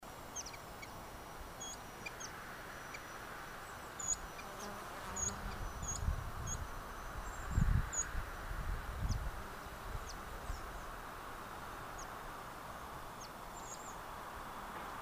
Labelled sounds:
Taiwan Fulvetta (Fulvetta formosana)
- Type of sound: call
- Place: Dasyeushan Forest Reserve, Taiwan
- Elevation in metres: 2700
- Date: 2009-04-25 11:00
- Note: Treated as a good species, endemic to Taiwan - Taiwan Fulvetta - by some recent authors